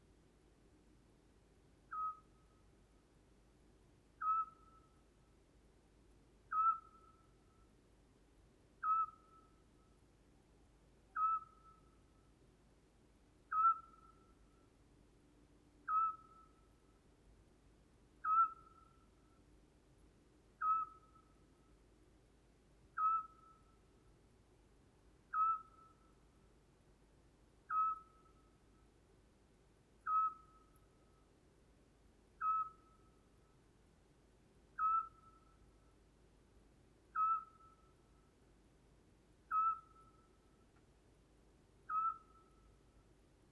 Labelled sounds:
Eurasian Scops Owl (Otus scops)
- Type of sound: song
- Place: Arrondissement d'Aix-en-Provence (near Lambesc), Bouches-du-Rhône, Provence-Alpes-Côte d'Azur, France
- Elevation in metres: 200
- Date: 2023-04-12 03:30